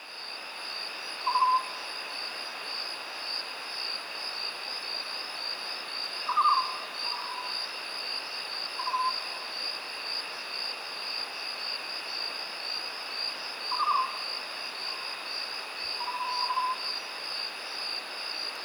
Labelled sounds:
African Scops Owl (Otus senegalensis)
- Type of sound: song
- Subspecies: senegalensis
- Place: Réserve Naturelle Communautaire de Dindefelo, Kédougou, Senegal
- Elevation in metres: 240
- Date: 2018-02-27 23:00
- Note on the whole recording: At least three birds responding to one another